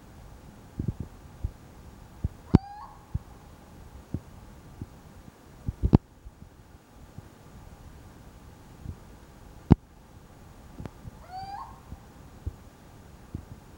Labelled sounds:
Little Owl (Athene noctua)